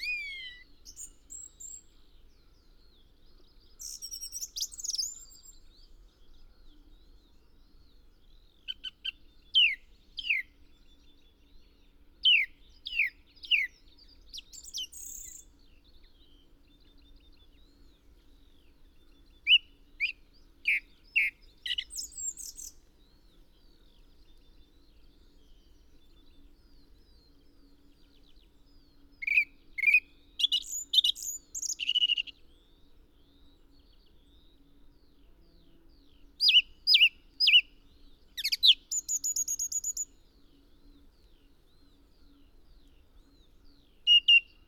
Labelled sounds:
Song Thrush (Turdus philomelos)
- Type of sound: song